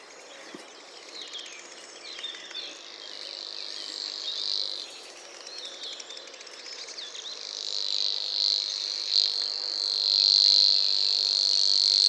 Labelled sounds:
Savi's Warbler (Locustella luscinioides)
- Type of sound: call, song
- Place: Gif-sur-Yvette, Essonne, Île-de-France, France
- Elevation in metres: 70
- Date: 2020-05-30 05:30